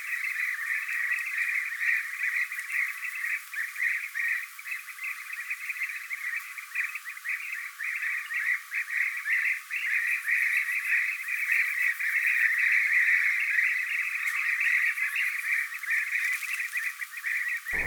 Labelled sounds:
European Bee-eater (Merops apiaster)
- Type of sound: flight call